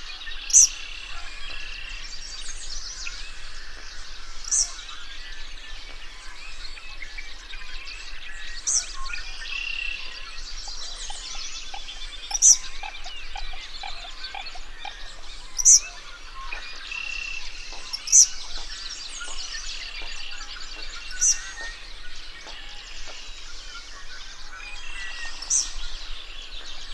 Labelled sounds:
Eastern Kingbird (Tyrannus tyrannus)